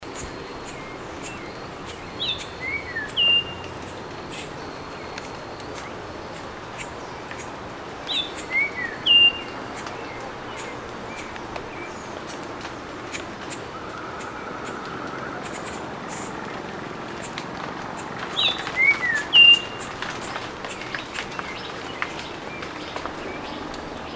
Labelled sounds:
Cinnamon-bellied Saltator (Saltator grandis)
- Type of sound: song
- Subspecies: grandis
- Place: Hotel Bougainvillea, San Jose, Costa Rica
- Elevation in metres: 1200
- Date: 2012-06-28